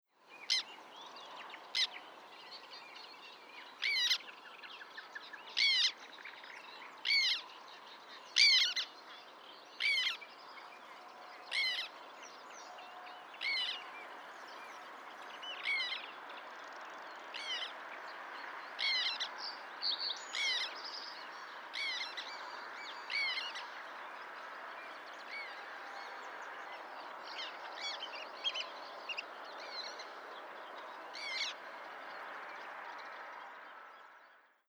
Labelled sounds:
Black Tern (Chlidonias niger)
- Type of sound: call
- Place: Herculesdammarna, Kristianstad Skåne län, Sweden
- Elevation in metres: 0
- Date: 2018-05-11 08:11